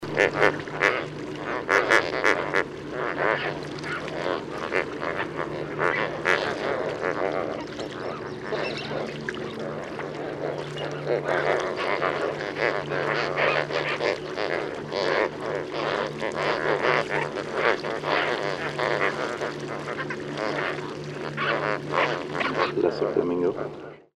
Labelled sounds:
Lesser Flamingo (Phoeniconaias minor)
- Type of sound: call
- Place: Walvisbay area, Namibia
- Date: 2016-11-08 15:00